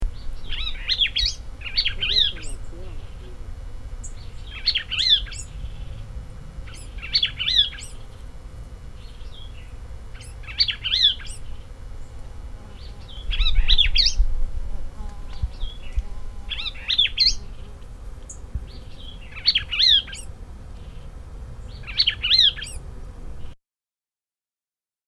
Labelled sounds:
Slaty Vireo (Vireo brevipennis)
- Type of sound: song
- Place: Mx, Oaxaca Monte Albán, Mexico
- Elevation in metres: 1700
- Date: 2010-11-12